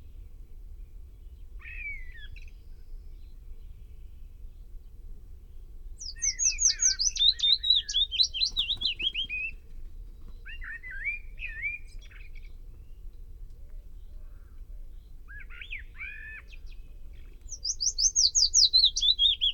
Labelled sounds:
Willow Warbler (Phylloscopus trochilus)
- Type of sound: song